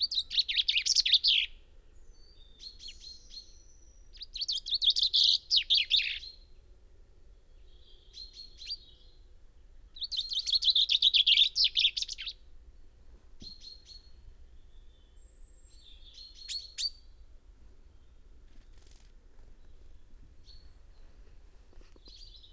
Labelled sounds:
Common Chaffinch (Fringilla coelebs)
- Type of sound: song